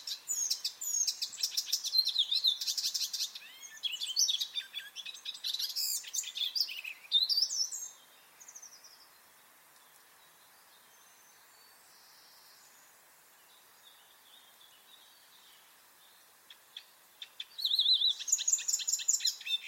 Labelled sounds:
Icterine Warbler (Hippolais icterina)
- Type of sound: song